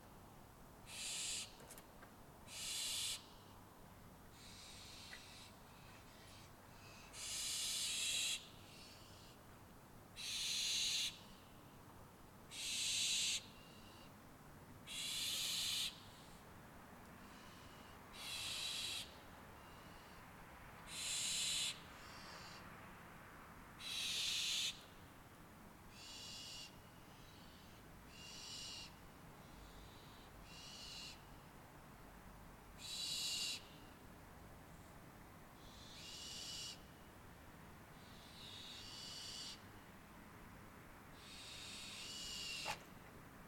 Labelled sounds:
Western Barn Owl (Tyto alba)